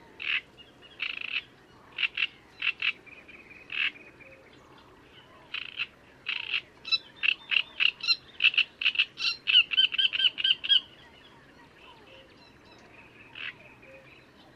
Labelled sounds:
Great Reed Warbler (Acrocephalus arundinaceus)
- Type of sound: song